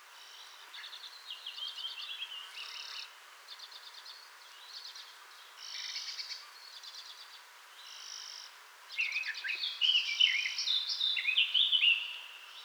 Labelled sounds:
Eurasian Blackcap (Sylvia atricapilla)
- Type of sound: song